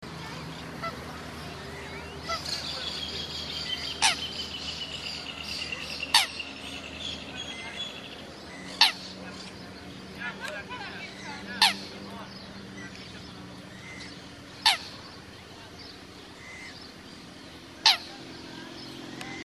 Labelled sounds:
White-winged Coot (Fulica leucoptera)
- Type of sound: alarm call
- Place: Canteras del Parque Rodó, Montevideo, Uruguay
- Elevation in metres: 00
- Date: 2007-12-29 18:30